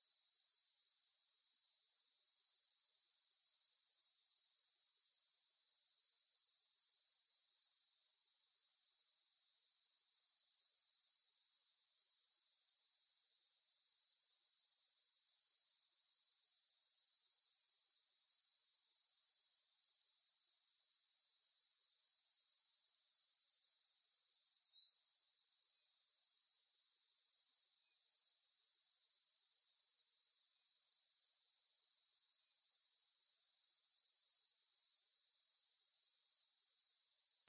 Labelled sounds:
Common Firecrest (Regulus ignicapilla)
- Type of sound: call